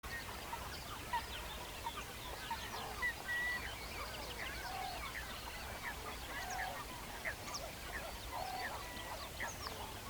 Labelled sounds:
Eurasian Coot (Fulica atra)
- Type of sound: call
- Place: Priyutnoye, Priyutnenskiy rayon, Respublika Kalmykiya, Russian Federation
- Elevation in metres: 20
- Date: 2017-04-14 03:30